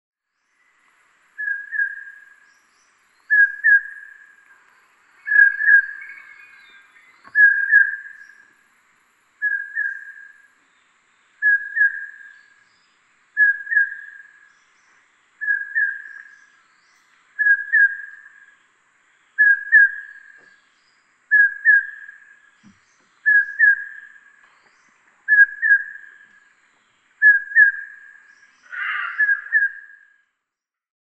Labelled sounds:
Moustached Hawk-Cuckoo (Hierococcyx vagans)
- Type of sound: song
- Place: Lower Kinabatangan River, Sabah, Borneo, Malaysia
- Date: 2017-02-12 09:30